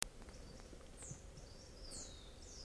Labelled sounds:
Black-capped Tanager (Stilpnia heinei)
- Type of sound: call
- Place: RNA El Dorado, Sierra de Santa Marta, Magdalena, Colombia
- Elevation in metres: 1800